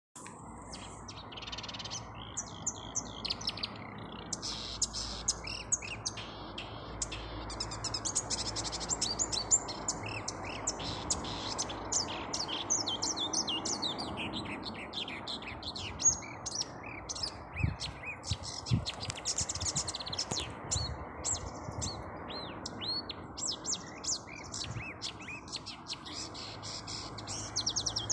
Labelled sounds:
Marsh Warbler (Acrocephalus palustris)
- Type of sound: song
- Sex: male
- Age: adult
- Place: Odorheiu Secuiesc, Municipiul Odorheiu Secuiesc, Județul Harghita, Romania
- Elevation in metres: 479
- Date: 2022-06-05 11:38